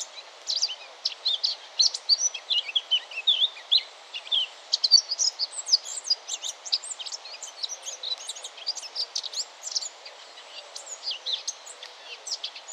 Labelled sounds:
Eurasian Blackcap (Sylvia atricapilla)
- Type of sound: song